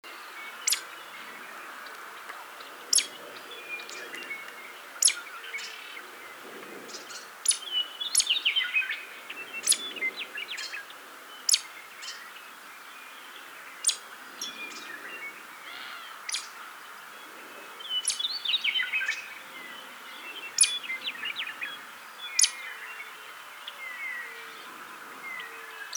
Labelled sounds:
Lewis's Woodpecker (Melanerpes lewis)
- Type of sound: call
- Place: Orchard City, Delta County, Colorado, United States
- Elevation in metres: 1700
- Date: 2015-04-22 08:05
- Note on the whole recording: Three birds calling on this track, one being near a possible nest hole